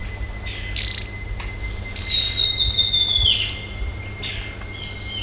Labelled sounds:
Southern Chestnut-tailed Antbird (Sciaphylax hemimelaena)
- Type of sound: call
- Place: Pantiacolla Lodge, Madre de Dios, Peru
- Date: 2001-10-10
- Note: single phrases of male song, plus female calls. Habitat: Evergreen lowland forest, Seasonally flooded forest. Ref: PC12B711